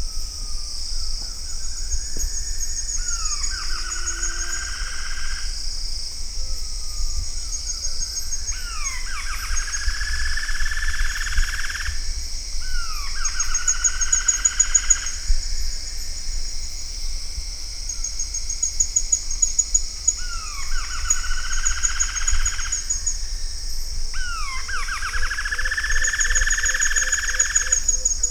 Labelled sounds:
Common Paradise Kingfisher (Tanysiptera galatea)
- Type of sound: song